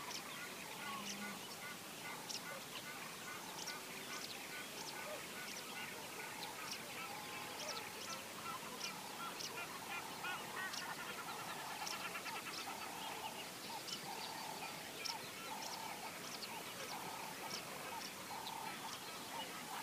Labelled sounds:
Mountain Pipit (Anthus hoeschi)
- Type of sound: call, song
- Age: adult
- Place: Sani Pass road, Lesotho
- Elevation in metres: 2900
- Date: 2015-12-19 14:00
- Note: Normalized to -3 db; ends trimmed